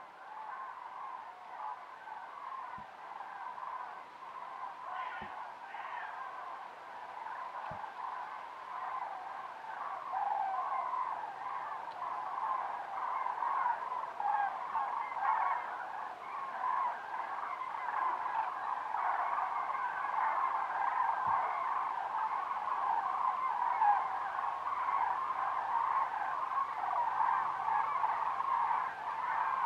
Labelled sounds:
Common Crane (Grus grus)